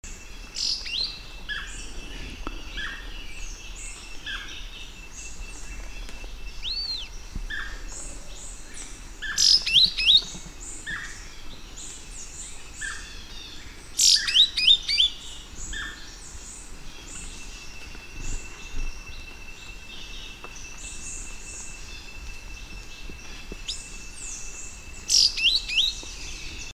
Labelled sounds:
Yellow-green Grosbeak (Caryothraustes canadensis)
- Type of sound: song
- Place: Boa Nova, BA - wet forest, Brazil
- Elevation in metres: 700
- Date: 2002-07-23 10:35
- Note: humid forest - in canopy